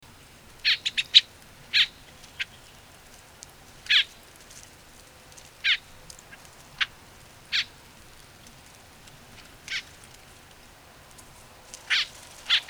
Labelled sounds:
Tricolored Blackbird (Agelaius tricolor)
- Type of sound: call
- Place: Algoma Road, Klamath Falls, Klamath Co., Oregon, United States
- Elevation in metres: 1300
- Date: 2013-07-18 10:00
- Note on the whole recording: natural vocalizations; calls from a flock of about 20 birds perched in a large juniper located at the edge of an agricultural/shrubland interface. The flock was mostly females and older juveniles, with a few adult males. I'm not sure which were giving these calls, but I suspect most of the calls are from the females and/or young birds